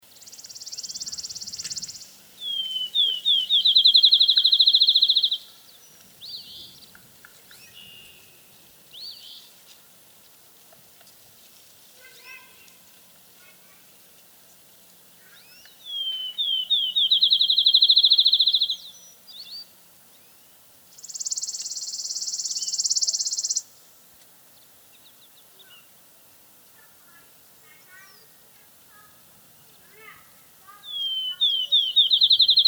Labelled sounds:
Field Sparrow (Spizella pusilla)
- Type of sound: song
- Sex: male
- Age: adult
- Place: Lancy Brook Wetlands Brookline / Mason, Hillsborough County, New Hampshire, United States
- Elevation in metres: 110
- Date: 2020-04-25 09:00